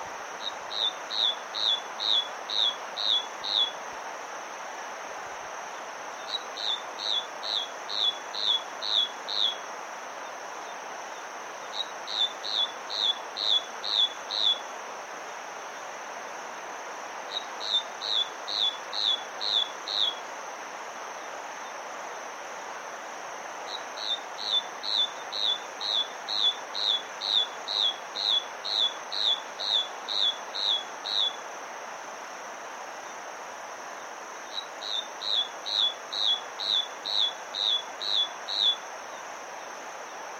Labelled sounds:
Javan Bush Warbler (Locustella montis)